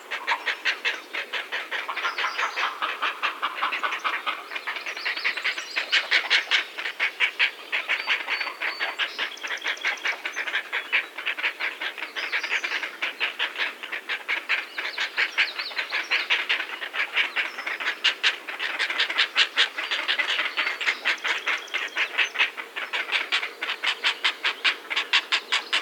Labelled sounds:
Great Blue Heron (Ardea herodias)
- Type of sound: call